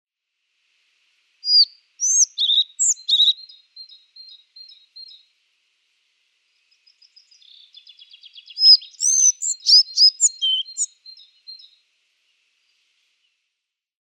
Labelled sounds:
Collared Flycatcher (Ficedula albicollis)
- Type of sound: song
- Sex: male
- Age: adult
- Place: Gmina Białowieża (near Białowieża), Powiat hajnowski, podlaskie, Poland
- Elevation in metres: 170
- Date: 2020-05-16 18:00